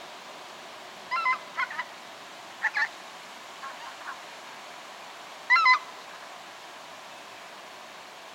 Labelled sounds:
Greater White-fronted Goose (Anser albifrons)
- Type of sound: flight call, nocturnal flight call
- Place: Goeree-Overflakkee (near Ooltgensplaat), Goeree-Overflakkee, Zuid-Holland, Netherlands
- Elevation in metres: 0
- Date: 2020-10-15 21:08